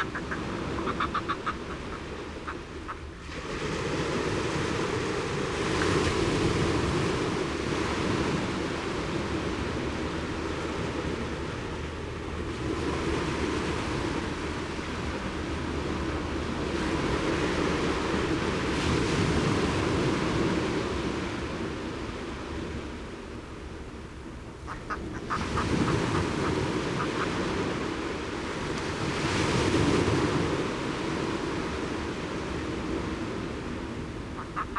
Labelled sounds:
Northern Fulmar (Fulmarus glacialis)
- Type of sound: call